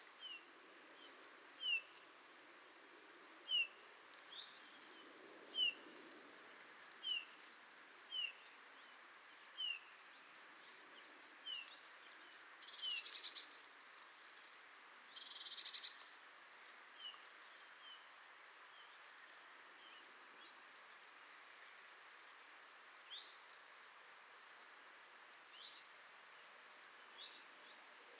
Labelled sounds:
Eurasian Bullfinch (Pyrrhula pyrrhula)
- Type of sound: flight call
- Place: Herblay, Val-d'Oise, Île-de-France, France
- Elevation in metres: 20
- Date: 2019-11-24 08:30